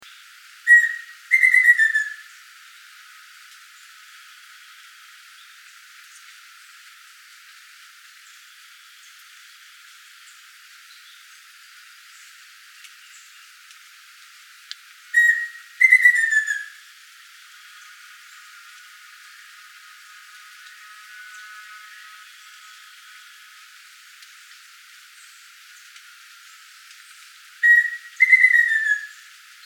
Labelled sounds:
Black-faced Antthrush (Formicarius analis)
- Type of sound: song
- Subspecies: saturatus
- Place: Rancho Grande, Parque Nacional Henri Pittier, Aragua, Venezuela
- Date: 2006-12-20 09:30